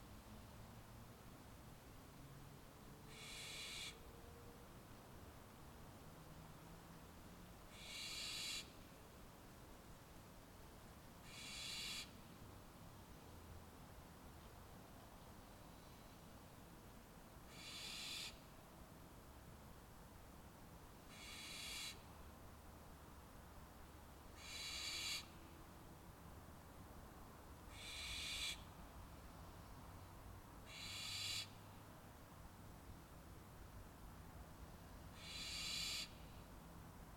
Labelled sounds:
Western Barn Owl (Tyto alba)